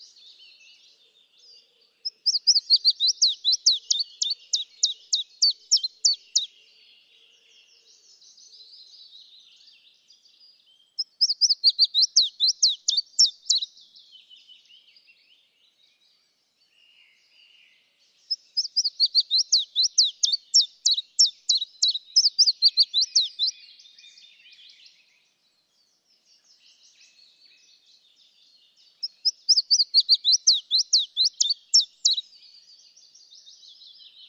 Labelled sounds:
Common Chiffchaff (Phylloscopus collybita)